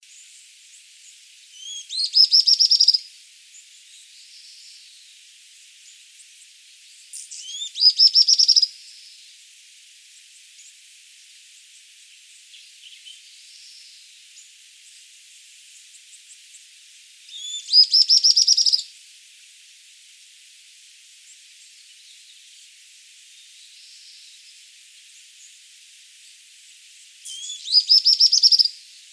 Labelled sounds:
Rusty-fronted Canastero (Asthenes ottonis)
- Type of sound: song
- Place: Ollantaytambo, Urubamba, Cuzco 6 or 7 Km on Occobamba Carterra in the village, Peru
- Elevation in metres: 3300
- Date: 2015-05-19 08:30